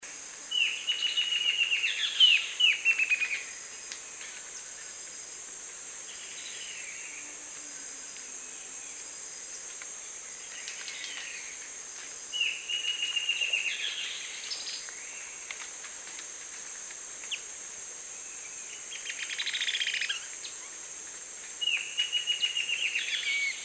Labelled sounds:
Spix's Warbling Antbird (Hypocnemis striata)
- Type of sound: duet, song
- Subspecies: striata
- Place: Pousada Thaimaçu. Rio São Benedito, Brazil
- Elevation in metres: 250
- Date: 2003-04-13 08:40